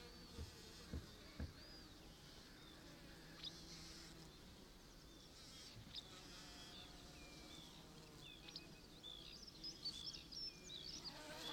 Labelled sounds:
Arctic Tern (Sterna paradisaea)